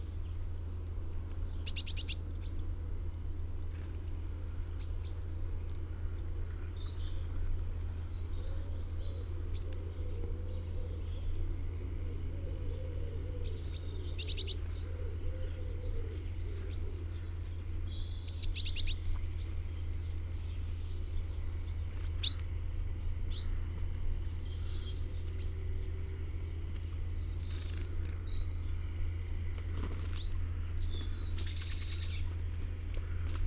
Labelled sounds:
Coal Tit (Periparus ater)
- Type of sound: call